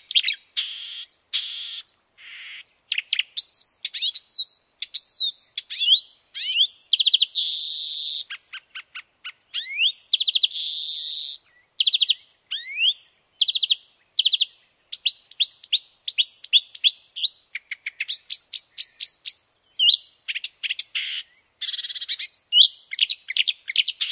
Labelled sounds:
Marsh Warbler (Acrocephalus palustris)